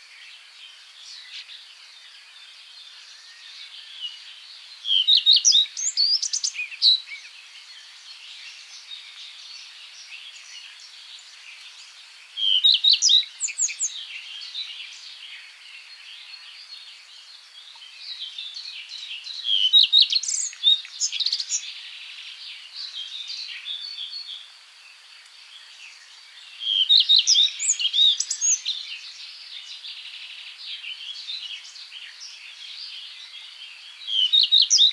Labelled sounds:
Common Redstart (Phoenicurus phoenicurus)
- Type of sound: song